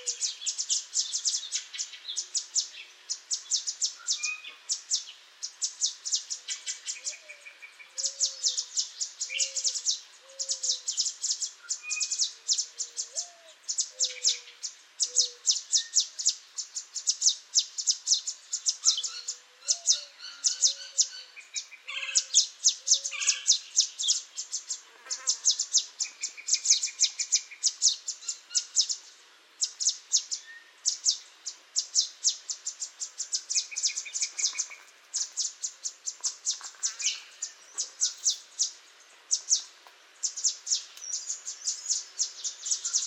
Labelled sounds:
American Yellow Warbler (Setophaga aestiva)
- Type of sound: call